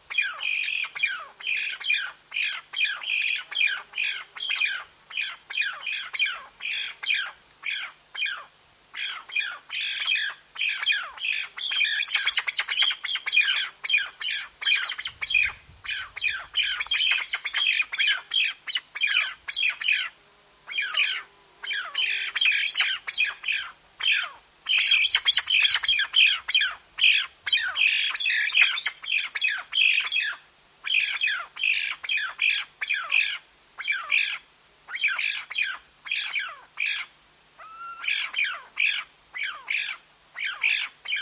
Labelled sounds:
Szechenyi's Monal-Partridge (Tetraophasis szechenyii)
- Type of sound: song